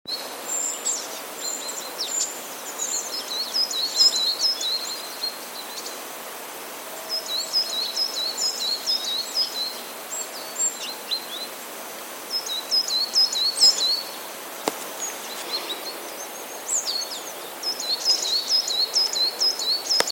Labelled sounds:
Coal Tit (Periparus ater)
- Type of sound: call
- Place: Spree-Neiße (near Tschernitz), Brandenburg, Germany
- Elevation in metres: 140
- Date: 2014-08-22 08:00
- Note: Biotop:Nadelwald